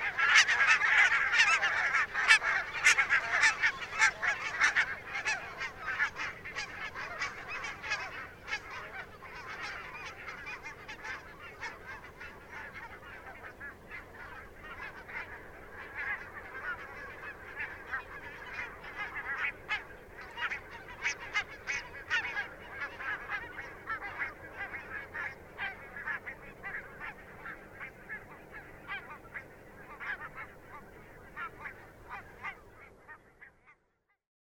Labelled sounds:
Barnacle Goose (Branta leucopsis)